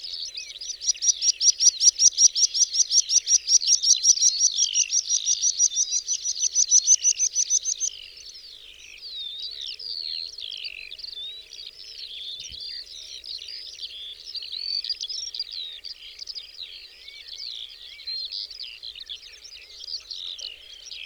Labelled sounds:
Meadow Pipit (Anthus pratensis)
- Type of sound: song